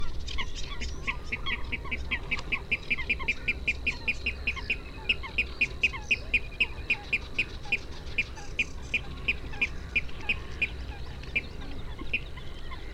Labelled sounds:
Water Rail (Rallus aquaticus)
- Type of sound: song
- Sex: male
- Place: Saint-Malo-de-Guersac, Loire-Atlantique, Pays de la Loire, France
- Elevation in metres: 0
- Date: 2022-04-16 21:30